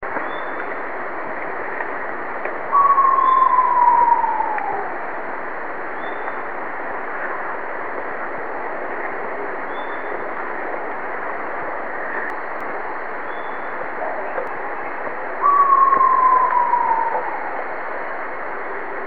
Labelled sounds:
Pheasant Pigeon (Otidiphaps nobilis)
- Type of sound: song
- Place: Mingre Village, Indonesia
- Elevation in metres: 1729
- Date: 2019-08-12 07:15